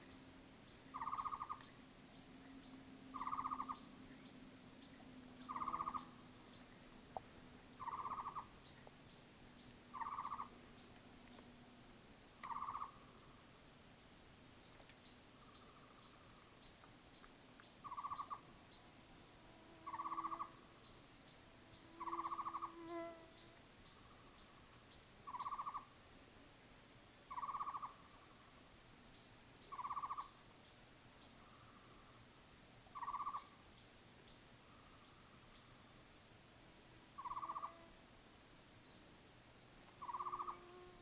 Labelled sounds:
Tepui Antpitta (Myrmothera simplex)
- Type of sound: call